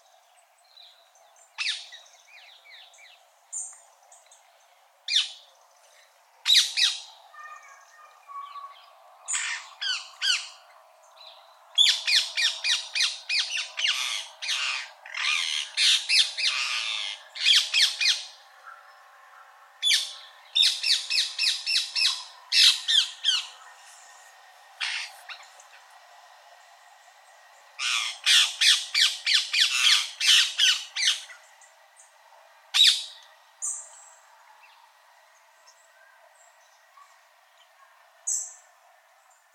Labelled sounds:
Rose-ringed Parakeet (Psittacula krameri)
- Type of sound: call